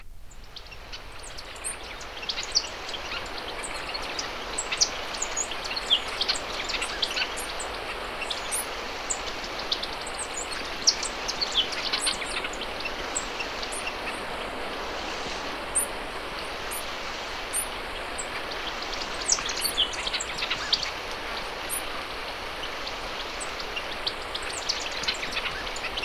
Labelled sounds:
Golden-rumped Euphonia (Chlorophonia cyanocephala)
- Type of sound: song
- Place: Dinira National Park, Lara, Venezuela
- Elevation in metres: 2400
- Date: 1997-12-27 12:00
- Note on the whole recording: ID certainty 100%. (Archiv. tape 62 side A track 30 seq. A)